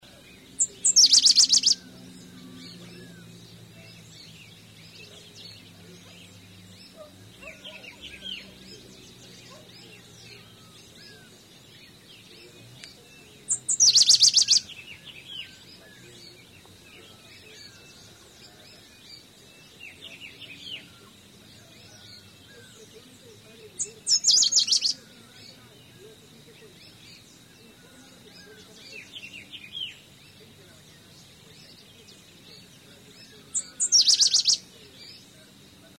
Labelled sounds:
Pale-headed Brushfinch (Atlapetes pallidiceps)
- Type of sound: song
- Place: Azuay: upper Yunguilla Valley, Ecuador
- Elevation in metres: 1700
- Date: 2001-02-06 06:55